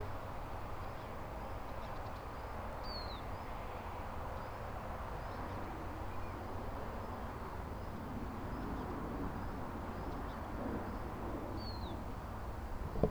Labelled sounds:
Eurasian Siskin (Spinus spinus)
- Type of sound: call
- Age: adult
- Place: Mata da Machada, Portugal
- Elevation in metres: 10
- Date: 2023-03-17 15:41